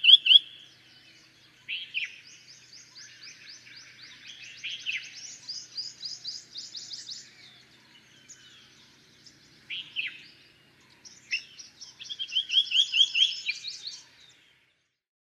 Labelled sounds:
Black-headed Cuckooshrike (Lalage melanoptera)
- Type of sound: song